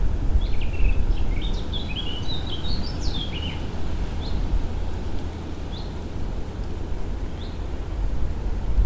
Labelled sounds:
Eurasian Blackcap (Sylvia atricapilla)
- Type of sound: song
- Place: Linden, Cuijk, Noord-Brabant, Netherlands
- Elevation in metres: 10
- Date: 2021-04-28 20:33